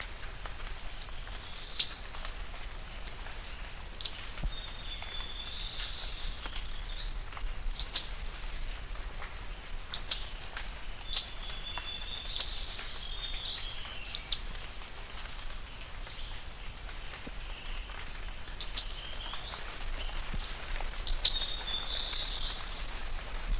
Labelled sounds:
Black-throated Antbird (Myrmophylax atrothorax)
- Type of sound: call
- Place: km 88 area, Bolivar 100 -, Venezuela
- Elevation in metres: 200
- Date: 1994-10-22 06:15